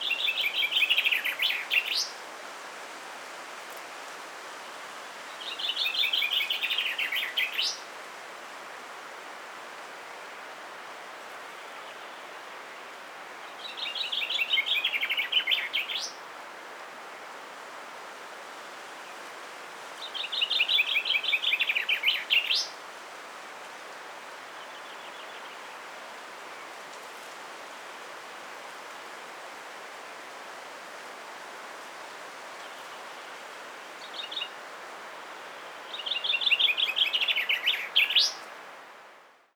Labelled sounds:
Common Chaffinch (Fringilla coelebs)
- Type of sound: song